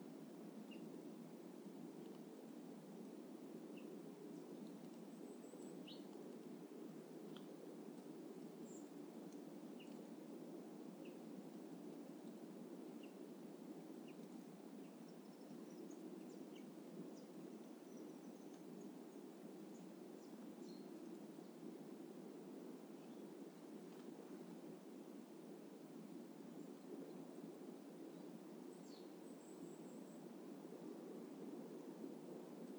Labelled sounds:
Marsh Tit (Poecile palustris)
- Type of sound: call